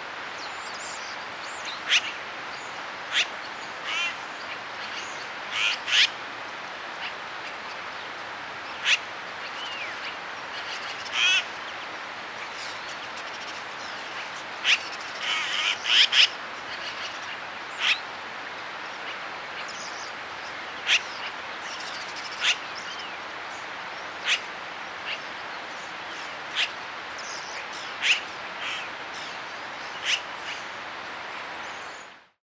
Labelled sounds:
Yellow-billed Magpie (Pica nuttalli)
- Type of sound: call